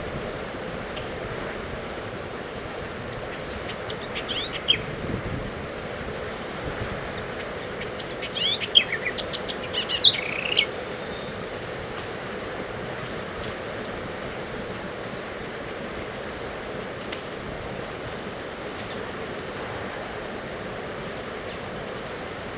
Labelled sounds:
House Wren (Troglodytes aedon)
- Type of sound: song